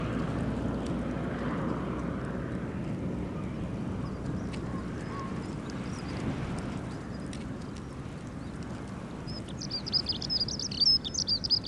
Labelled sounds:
Dunnock (Prunella modularis)
- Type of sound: imitation, song
- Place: Ballyvoge, Cork, County Cork, Ireland
- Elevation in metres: 50
- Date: 2022-04-22 08:00
- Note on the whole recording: With mimicry of chiffchaff and meadow pipit, both of which occur at the end of certain strophes